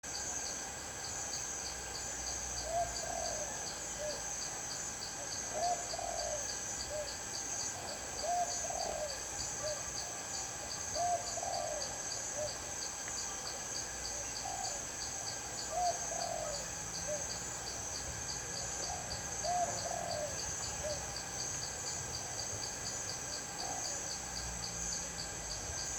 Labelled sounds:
Spotted Dove (Spilopelia chinensis)
- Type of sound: song
- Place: Loikaw, Kayah, Myanmar
- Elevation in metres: 900
- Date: 2015-10-10 17:30